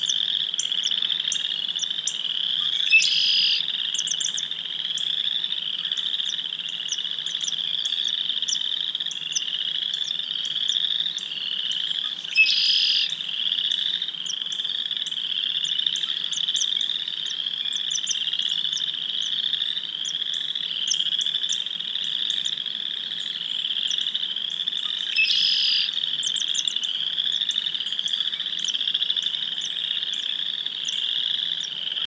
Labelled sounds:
Red-winged Blackbird (Agelaius phoeniceus)